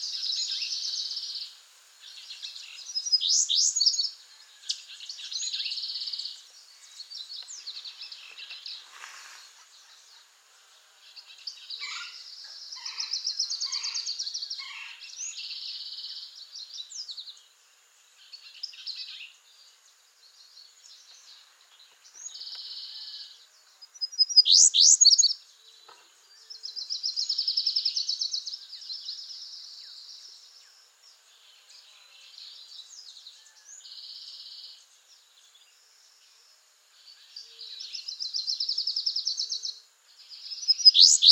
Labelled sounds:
Indigo Bunting (Passerina cyanea)
- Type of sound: song